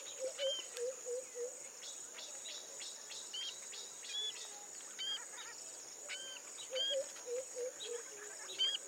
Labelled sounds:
Grey-backed Camaroptera (Camaroptera brevicaudata)
- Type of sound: call
- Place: Abrafo Forest, Ghana
- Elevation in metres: 170
- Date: 2022-12-31 07:00